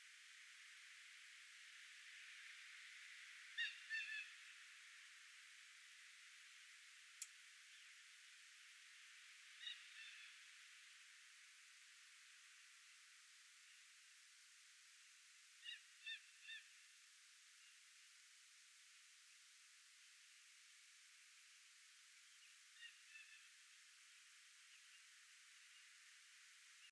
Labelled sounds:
Eurasian Coot (Fulica atra)